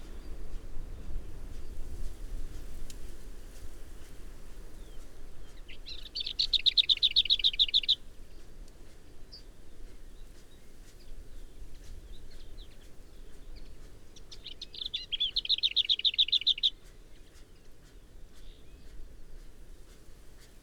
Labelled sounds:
Lesser Whitethroat (Curruca curruca)
- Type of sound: song